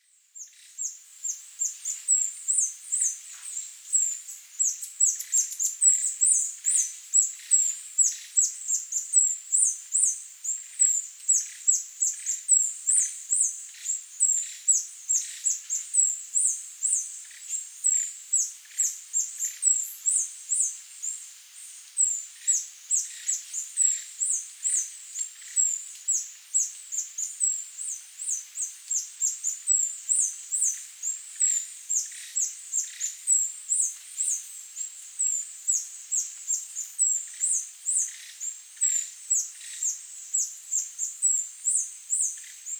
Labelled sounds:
Reddish Hermit (Phaethornis ruber)
- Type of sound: song
- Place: AM-354, Km 18, Careiro, Amazonas, Brazil
- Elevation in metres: 40
- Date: 2019-03-27 09:45
- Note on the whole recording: Terra firme, low level, just above the forest floor